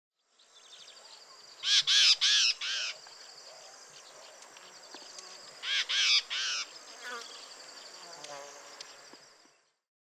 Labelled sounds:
Sharp-tailed Starling (Lamprotornis acuticaudus)
- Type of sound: call
- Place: Kalwelwa area, Mwinilunga, North-Western province, Zambia
- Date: 2019-09-19 17:00